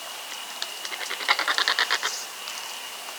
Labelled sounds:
Griffon Vulture (Gyps fulvus)
- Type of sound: call
- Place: Parque Nacional de Monfragüe (near Torrejón el Rubio), Cáceres, Extremadura, Spain
- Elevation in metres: 260
- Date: 2018-07-01 07:00